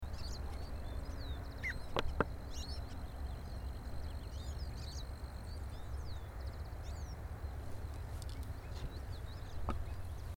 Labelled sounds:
Dot-winged Crake (Laterallus spiloptera)
- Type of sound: call
- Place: Rio Luján (Reserva Otamendi), Campana, Prov. Buenos Aires, Argentina
- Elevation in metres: 18
- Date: 2010-10-15 10:55